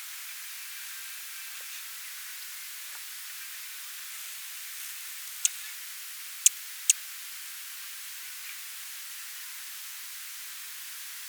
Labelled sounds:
Allen's Hummingbird (Selasphorus sasin)
- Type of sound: call
- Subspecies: sasin
- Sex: male
- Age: adult
- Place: Tepenahuac Milpa Alta, Mexico
- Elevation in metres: 2600
- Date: 2020-09-16 07:30
- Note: mic parabólico MA1Len 13" en tascam DR-40X